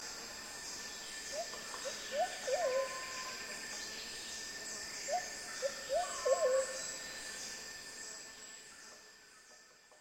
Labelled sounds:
Plumbeous Pigeon (Patagioenas plumbea)
- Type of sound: song
- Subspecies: wallacei
- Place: Saül, French Guiana
- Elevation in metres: 220
- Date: 2017-08-26 11:30